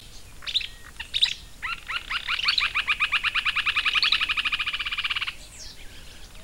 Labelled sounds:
Red-shouldered Spinetail (Synallaxis hellmayri)